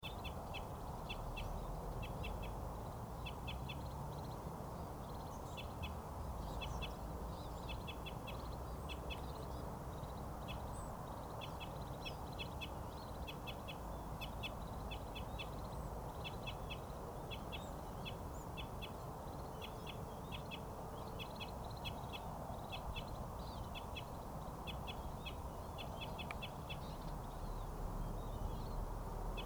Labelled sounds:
Red Crossbill (Loxia curvirostra)
- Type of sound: alarm call
- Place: National Botanic Garden (near Salaspils), Salaspils pilsēta, Salaspils Municipality, Latvia
- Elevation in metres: 20
- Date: 2020-02-07 11:32